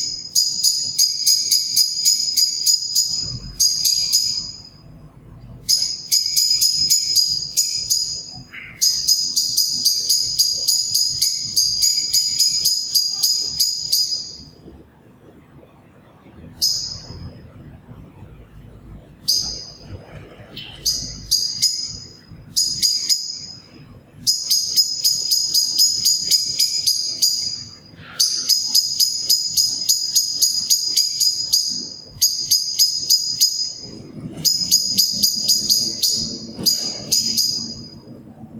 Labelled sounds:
Common Blackbird (Turdus merula)
- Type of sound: call